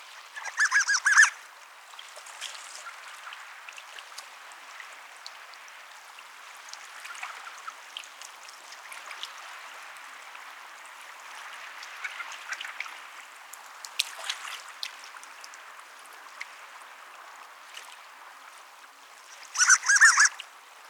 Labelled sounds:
Harlequin Duck (Histrionicus histrionicus)
- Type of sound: call
- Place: Washington (near Anacortes), Skagit County, Washington, United States
- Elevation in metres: 0
- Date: 2017-01-21 13:00
- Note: Vocalizations from a male who was nipping at another male. There were a total of 4 males and 4 females in this group